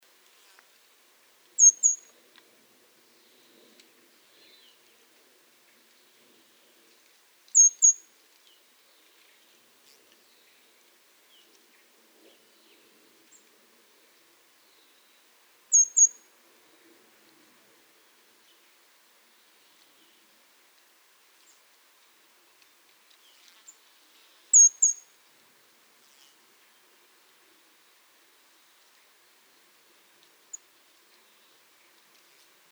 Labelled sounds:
Brown Creeper (Certhia americana)
- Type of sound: call
- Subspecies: montana
- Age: adult
- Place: Ash Creek Trail, Pinaleños, Graham Co., AZ, United States
- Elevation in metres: 2600
- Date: 2013-06-28 15:32
- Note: two-note call regular here by the type locality, cf albescens